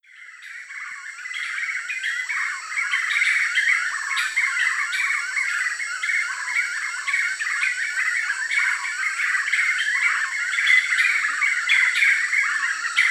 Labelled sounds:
Black-fronted Nunbird (Monasa nigrifrons)
- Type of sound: song
- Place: Reserva Natural Palmarí, Rio Javarí, AM, Brazil
- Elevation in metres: 80
- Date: 2018-08-11 17:00